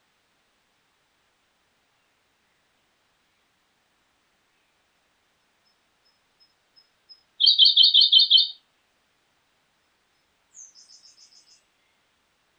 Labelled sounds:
Siberian Blue Robin (Larvivora cyane)
- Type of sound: song